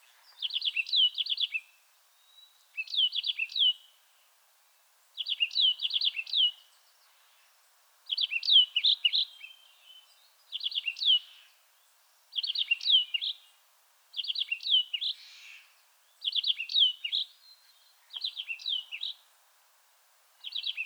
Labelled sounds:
Olive Warbler (Peucedramus taeniatus)
- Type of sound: dawn song